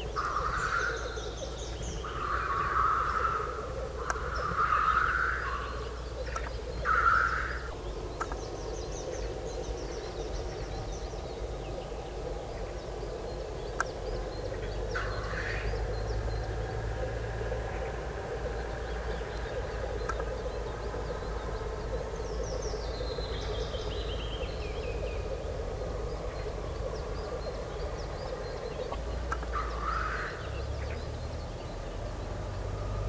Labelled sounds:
Black Grouse (Lyrurus tetrix)
- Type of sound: song